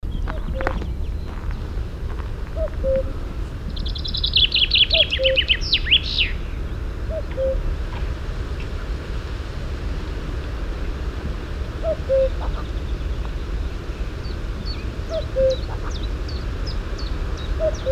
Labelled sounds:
Common Cuckoo (Cuculus canorus)
- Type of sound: song
- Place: Beuninger Achterveld, Losser, Overijssel, Netherlands
- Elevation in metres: 30
- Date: 1999-05-15 09:07